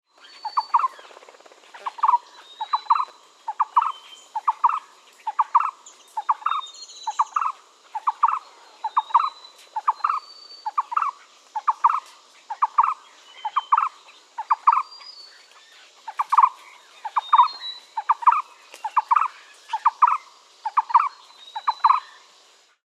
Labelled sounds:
Black-browed Barbet (Psilopogon oorti)
- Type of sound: song
- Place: Fraser's Hill, Pahang, Malaysia
- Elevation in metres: 1200
- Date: 2019-09-12 08:00